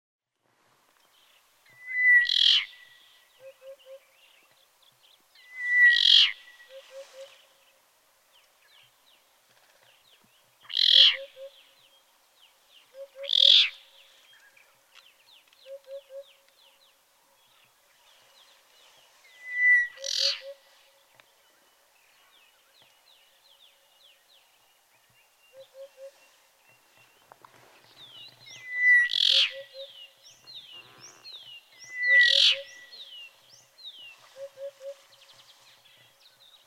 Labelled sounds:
White-tailed Shrike (Lanioturdus torquatus)
- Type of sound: call, song
- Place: Namibgrens guest farm, Namibia
- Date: 2016-11-06 6:30